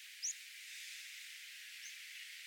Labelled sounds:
European Rock Pipit (Anthus petrosus)
- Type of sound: call
- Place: Gedser, Kroghage, Denmark
- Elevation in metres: 2
- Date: 2017-11-04 07:36